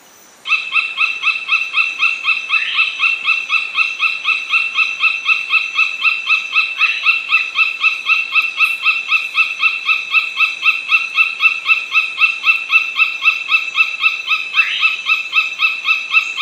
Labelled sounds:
Plain-winged Woodcreeper (Dendrocincla turdina)
- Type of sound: song
- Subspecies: taunayi
- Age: adult
- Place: ESEC de Murici, Murici-AL, Alagoas, Brazil
- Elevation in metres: 600
- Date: 2022-01-11 15:25